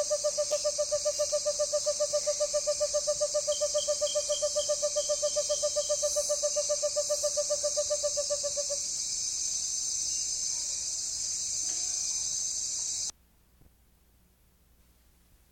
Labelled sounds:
Tawny-bellied Screech Owl (Megascops watsonii)